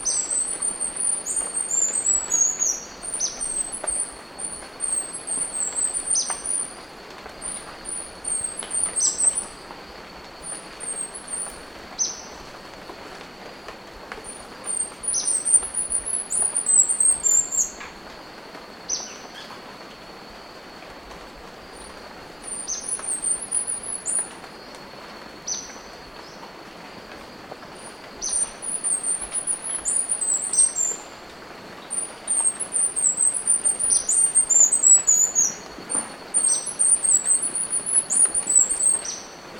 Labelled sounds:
Olive Finch (Arremon castaneiceps)
- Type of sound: song